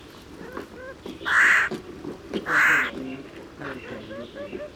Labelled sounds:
Eurasian Hoopoe (Upupa epops)
- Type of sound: call
- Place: Dongyin Vegetable garden, Taiwan
- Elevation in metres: 20
- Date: 2021-04-16 11:00